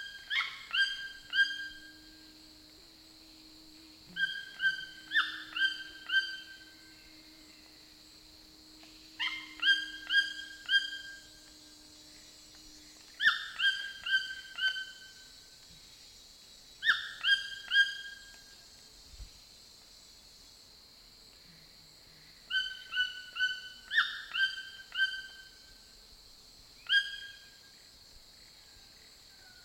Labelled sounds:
White-throated Toucan (Ramphastos tucanus)